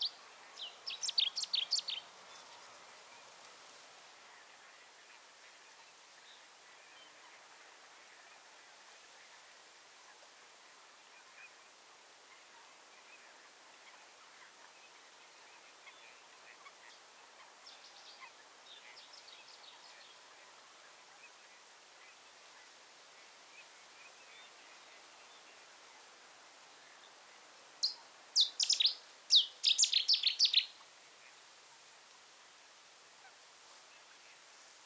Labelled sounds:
Cetti's Warbler (Cettia cetti)
- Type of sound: song